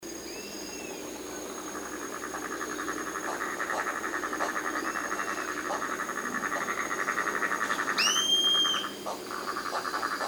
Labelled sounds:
Greater Ani (Crotophaga major)
- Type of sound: chorus
- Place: Pakaas Palafitas Lodge, RO, Brazil
- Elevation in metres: 120
- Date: 2003-03-29 17:57
- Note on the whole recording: Pakaas Palafitas Lodge. Flooded forest beside oxbow lake